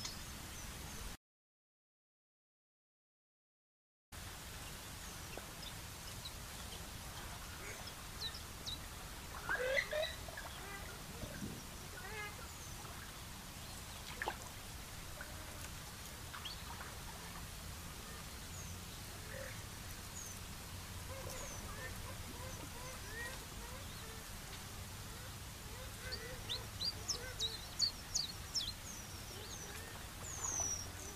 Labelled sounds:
Western Swamphen (Porphyrio porphyrio)
- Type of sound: call